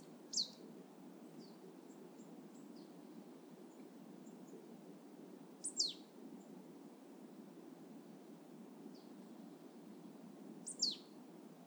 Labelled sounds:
Marsh Tit (Poecile palustris)
- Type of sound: call